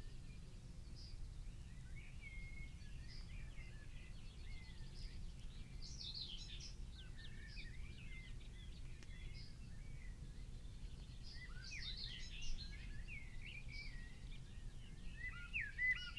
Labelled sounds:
Common Blackbird (Turdus merula)